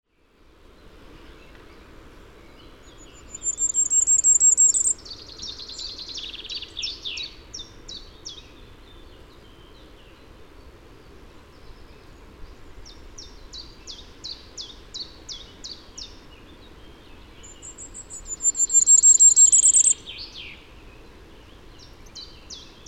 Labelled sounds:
Common Firecrest (Regulus ignicapilla)
- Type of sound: song
- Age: adult
- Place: Knagelbjerg Skov, Svanninge Bjerge, Faaborg-Midtfyn Municipality, Region of Southern Denmark, Denmark
- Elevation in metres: 80
- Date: 2020-05-14 09:30